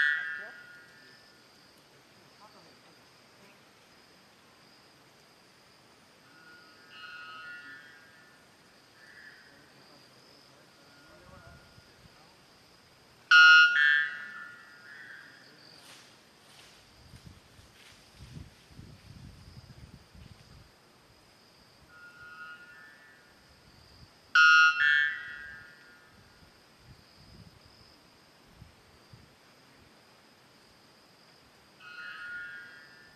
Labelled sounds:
White Bellbird (Procnias albus)
- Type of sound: song